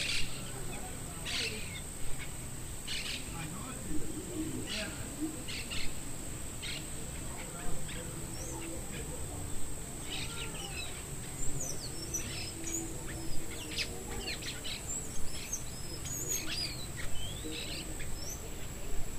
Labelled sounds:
Sayaca Tanager (Thraupis sayaca)
- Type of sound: song